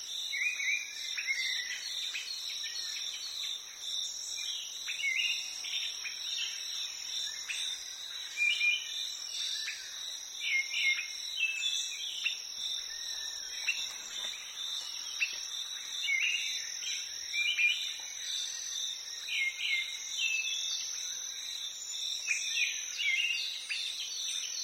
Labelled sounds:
White-throated Thrush (Turdus assimilis)
- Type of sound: song